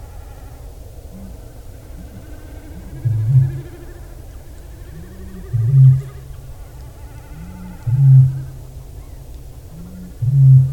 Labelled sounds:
Eurasian Bittern (Botaurus stellaris)
- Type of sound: song
- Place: Hummelstaviken, Trögden, Uppland, Sweden
- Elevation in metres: 0
- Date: 2021-04-27 22:30
- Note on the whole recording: Botaurus stellaris is heard booming 00:00.0-00:15.1, 02:12.9-02:28.9, 03:51.9-04:05.7, 05:56.1-06:13.3 and 08:18.5-08:36.4